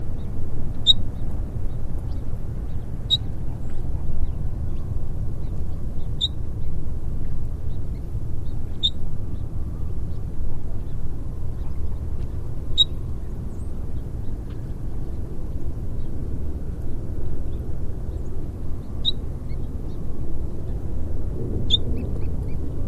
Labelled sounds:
Abert's Towhee (Melozone aberti)
- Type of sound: call
- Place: Henderson Bird Viewing Preserve, Henderson, Nevada, United States
- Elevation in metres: 600
- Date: 2007-09-30 10:00